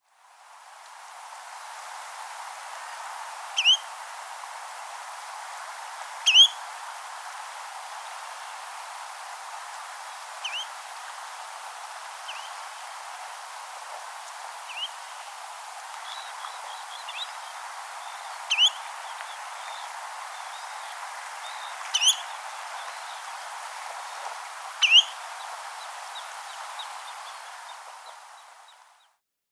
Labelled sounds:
Spotted Redshank (Tringa erythropus)
- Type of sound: call
- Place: Robertsfors Ö, Robertsfors Municipality, Västerbottens län, Sweden
- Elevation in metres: 0
- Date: 2020-07-28 20:30
- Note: Audiomoth recording, At least two birds calling